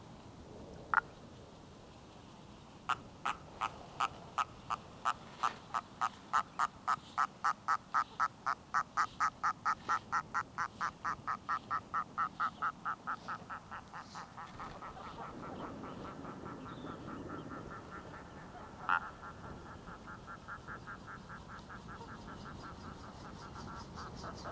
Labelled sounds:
Red-throated Loon (Gavia stellata)
- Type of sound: alarm call, call, various calls
- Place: Eastern Region, Iceland
- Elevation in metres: 10
- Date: 2018-08-02 20:00